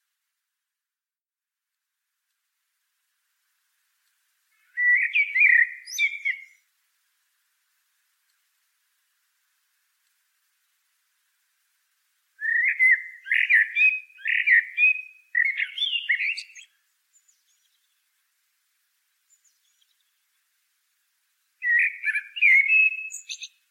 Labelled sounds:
Common Blackbird (Turdus merula)
- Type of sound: song